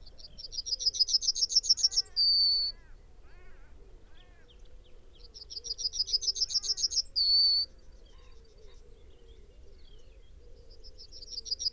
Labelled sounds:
Yellowhammer (Emberiza citrinella)
- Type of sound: song